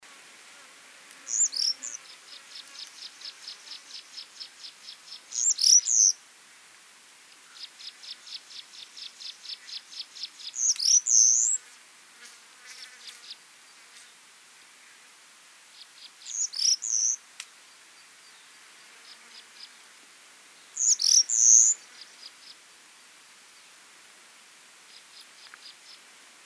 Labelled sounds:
Fiscal Flycatcher (Melaenornis silens)
- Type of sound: song
- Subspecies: silens
- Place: Kwaa ttu camp, Swartland Local Municipality, West Coast DC, Western Cape, South Africa
- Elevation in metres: 80
- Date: 2019-10-20 12:14